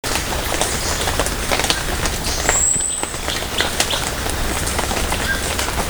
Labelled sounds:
Rufous-brown Solitaire (Cichlopsis leucogenys)
- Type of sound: call
- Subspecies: leucogenys
- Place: RPPN Serra Bonita, Camacan, Bahia., Brazil
- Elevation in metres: 850
- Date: 2015-07-28 16:17
- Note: Single call, bird with flock. Fairly common and easily observed at Serra Bonita